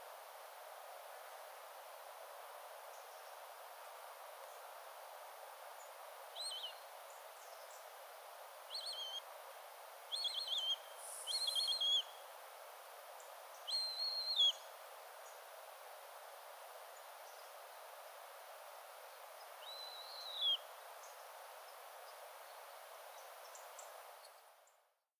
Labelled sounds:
Caspian Tern (Hydroprogne caspia)